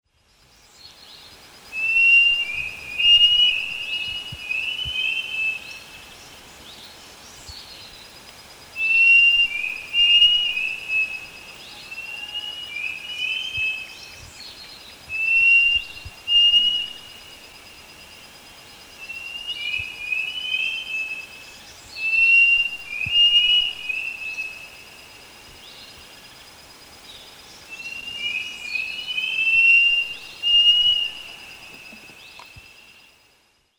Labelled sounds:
Striped Cuckoo (Tapera naevia)
- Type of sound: duet
- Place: Loja: 12 km N of El Empalme, Ecuador
- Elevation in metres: 500
- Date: 1997-11-14